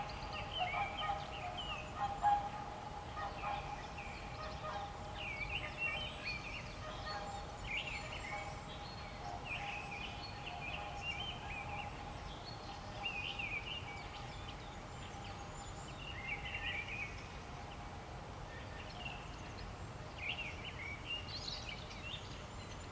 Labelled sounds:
Whooper Swan (Cygnus cygnus)
- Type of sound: flight call